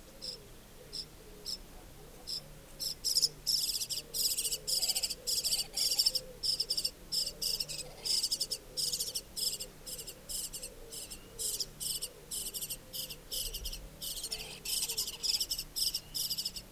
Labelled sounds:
Common Starling (Sturnus vulgaris)